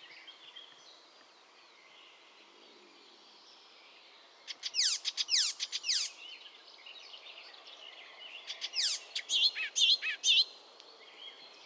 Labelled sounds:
Icterine Warbler (Hippolais icterina)